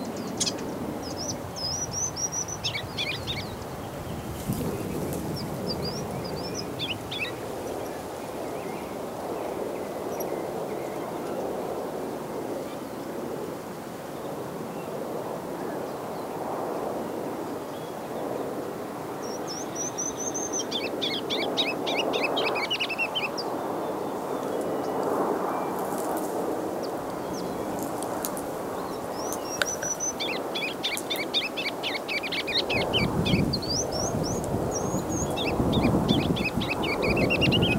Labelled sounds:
Ruby-crowned Kinglet (Corthylio calendula)
- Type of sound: song